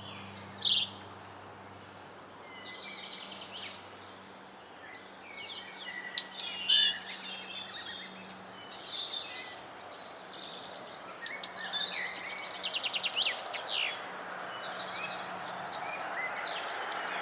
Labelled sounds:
Collared Flycatcher (Ficedula albicollis)
- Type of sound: song